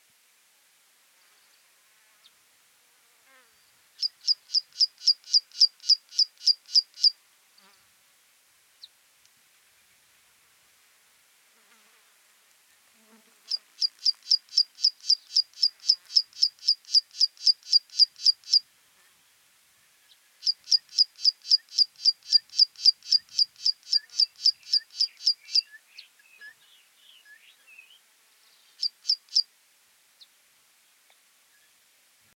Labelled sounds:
Drakensberg Prinia (Prinia hypoxantha)
- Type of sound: song